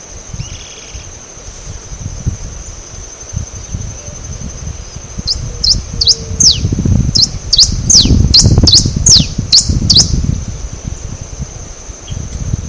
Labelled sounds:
Black-and-rufous Warbling Finch (Poospiza nigrorufa)
- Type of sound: song